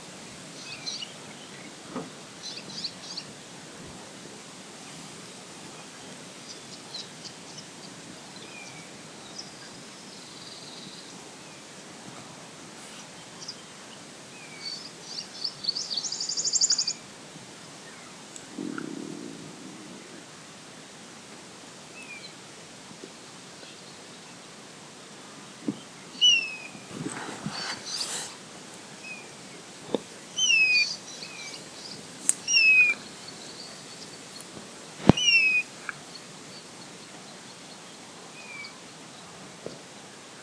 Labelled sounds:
African Grey Hornbill (Lophoceros nasutus)
- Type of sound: call